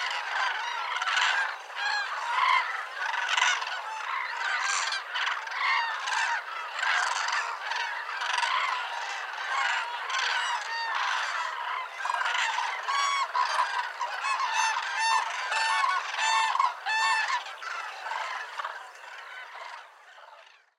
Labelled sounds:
Common Crane (Grus grus)